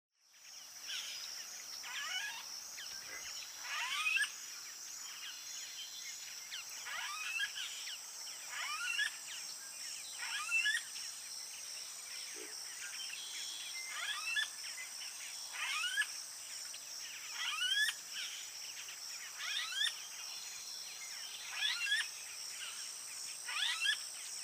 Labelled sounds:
Smooth-billed Ani (Crotophaga ani)
- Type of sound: call
- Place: Arthur R. Mitchell Loxahatchee Natonal Wildlife Refuge, Palm Beach, Florida, United States
- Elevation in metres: 10
- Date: 2015-07-18 06:55
- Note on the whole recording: -just after sunrise, pair interacting in nesting tree -in tree by canal surrounded by marsh